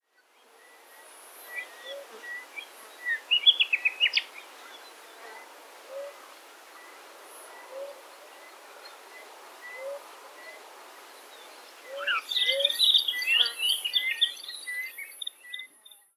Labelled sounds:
African Hoopoe (Upupa africana)
- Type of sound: call
- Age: adult
- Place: City of Matlosana, Southern DC, North West, South Africa
- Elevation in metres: 1400
- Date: 2019-11-18 07:00
- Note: The low hooting came from two African Hoopoes busy with looked like mating ritual